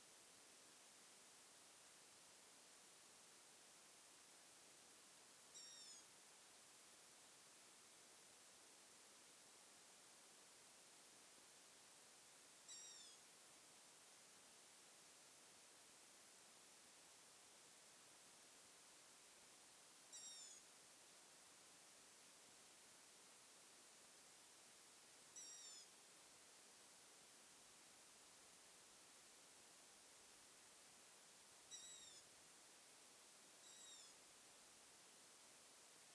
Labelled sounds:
Long-eared Owl (Asio otus)